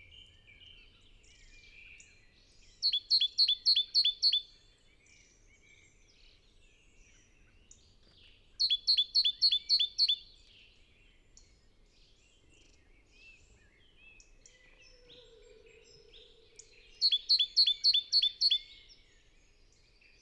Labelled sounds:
Great Tit (Parus major)
- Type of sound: song